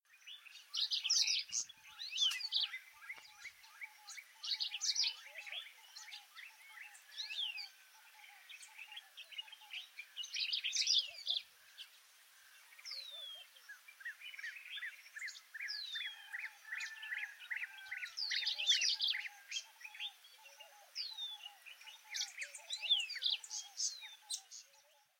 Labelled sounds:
Yellow-fronted Canary (Crithagra mozambica)
- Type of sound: call
- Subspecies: caniceps
- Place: Campement Kangaba, Koulikoro, Mali
- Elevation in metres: 400
- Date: 2016-01-10 07:30